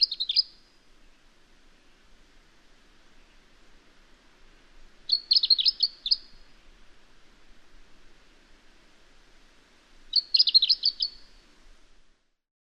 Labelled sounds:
Pink Robin (Petroica rodinogaster)
- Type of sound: song